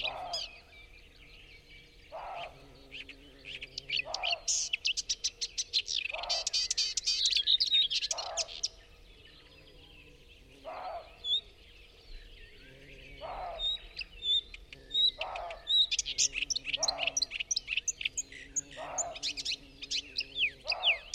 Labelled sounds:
Marsh Warbler (Acrocephalus palustris)
- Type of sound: song